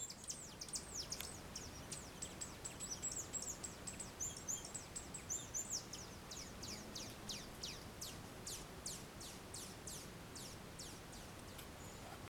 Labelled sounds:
Wine-throated Hummingbird (Selasphorus ellioti)
- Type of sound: song
- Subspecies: selasphoroides
- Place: Parque Nacional La Tigra, Honduras
- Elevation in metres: 1620
- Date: 2012-05-28